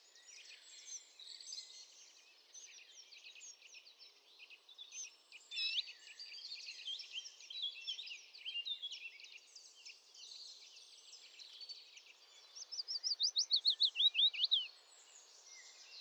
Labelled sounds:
Willow Warbler (Phylloscopus trochilus)
- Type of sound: alarm call, high whistle, quiet song, song
- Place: Ville-d'Avray, Hauts-de-Seine, Île-de-France, France
- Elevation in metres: 130
- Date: 2020-04-23 07:00